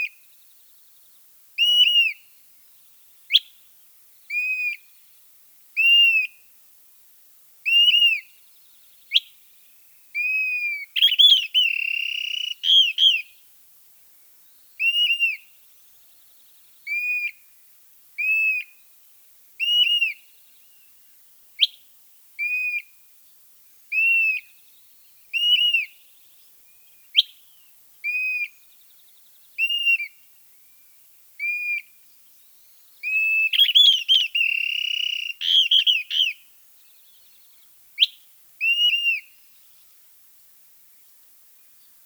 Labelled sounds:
Dusky-capped Flycatcher (Myiarchus tuberculifer)
- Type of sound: dawn song